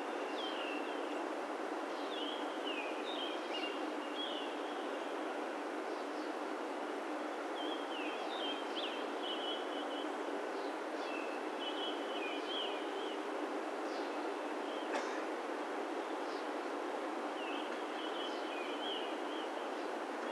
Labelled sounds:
Austral Thrush (Turdus falcklandii)